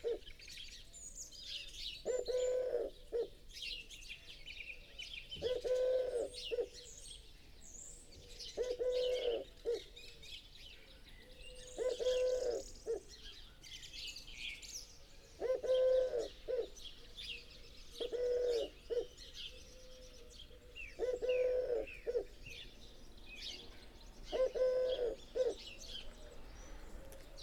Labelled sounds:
Eurasian Collared Dove (Streptopelia decaocto)
- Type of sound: call